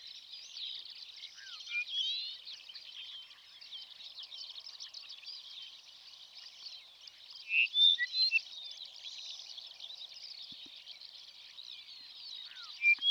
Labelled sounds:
Dupont's Lark (Chersophilus duponti)
- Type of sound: song